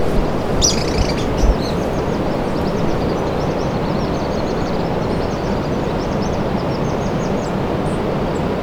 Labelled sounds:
Kalinowski's Chat-Tyrant (Silvicultrix spodionota)
- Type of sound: song
- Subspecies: boliviana
- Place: Muñamachay, La Paz, BO, Bolivia
- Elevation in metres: 3457
- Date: 2006-10-03 06:19